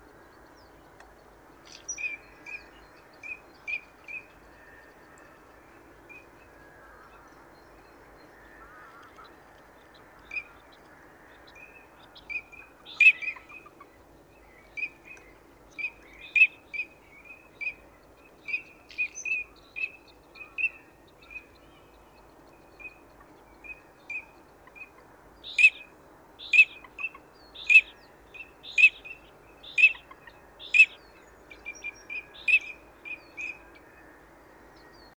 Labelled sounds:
Eurasian Teal (Anas crecca)
- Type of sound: call